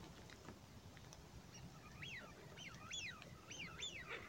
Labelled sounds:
Eurasian Wigeon (Mareca penelope)
- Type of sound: call
- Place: Oprisavci, Općina Oprisavci, Brodsko-posavska županija, Croatia
- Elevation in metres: 80
- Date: 2021-11-29 08:30
- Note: cca 200 birds foraging and resting on the shore